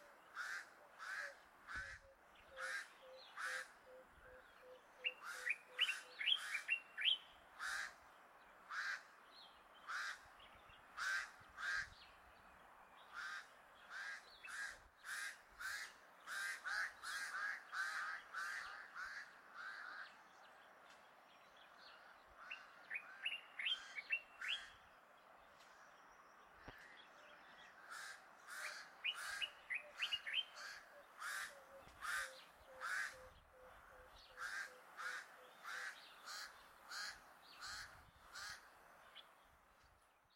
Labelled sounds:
Pied Crow (Corvus albus)
- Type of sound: call